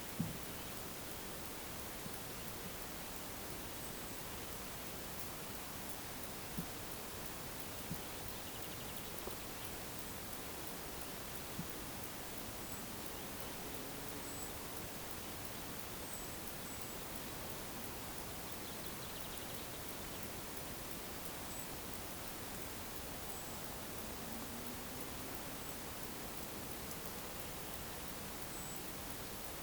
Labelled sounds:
Common Chaffinch (Fringilla coelebs)